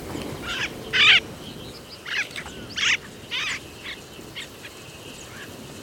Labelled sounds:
Blue-crowned Parakeet (Thectocercus acuticaudatus)
- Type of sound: flight call
- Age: adult
- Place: Mercedes Department, Corrientes, Argentina
- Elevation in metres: 70
- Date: 2022-12-14 09:30